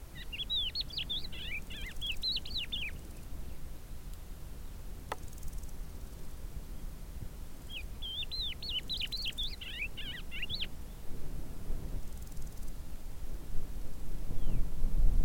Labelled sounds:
Crested Lark (Galerida cristata)
- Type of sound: song